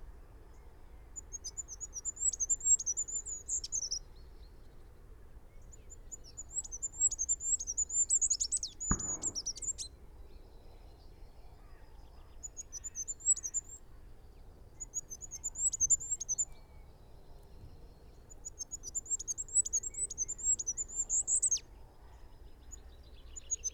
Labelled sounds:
Goldcrest (Regulus regulus)
- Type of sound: song